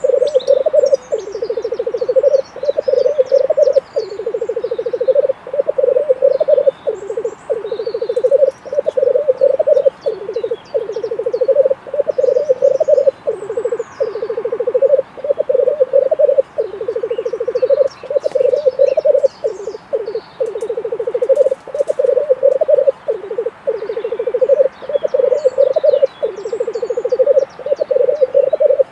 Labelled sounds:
Black Grouse (Lyrurus tetrix)
- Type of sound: song